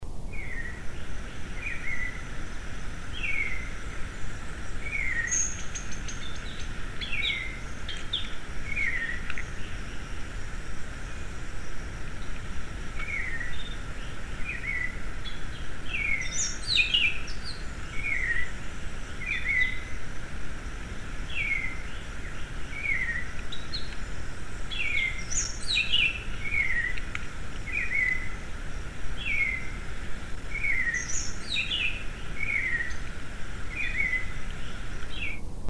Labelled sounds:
Buff-throated Saltator (Saltator maximus)
- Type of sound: song
- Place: Estacion La Pradera (parte alta), Municipio Don Matias, Antioquia, Colombia
- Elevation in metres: 1550
- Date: 2000-06-19 11:10